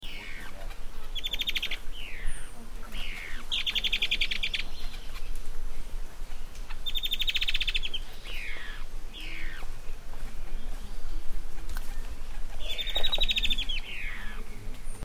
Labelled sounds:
Ocellated Antbird (Phaenostictus mcleannani)
- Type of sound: call
- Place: Pipeline Road (Camino del Oleoducto), after entrance gate; Colon Province, Panama
- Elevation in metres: 300
- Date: 2011-01-30 12:20
- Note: Trilling calls of a bird attending an ant swarm